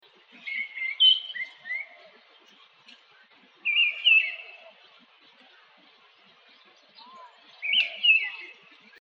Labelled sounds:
Chinese Thrush (Turdus mupinensis)
- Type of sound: song
- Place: Peking University Health Science Center, Beijing, China
- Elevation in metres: 50
- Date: 2021-05-06 10:30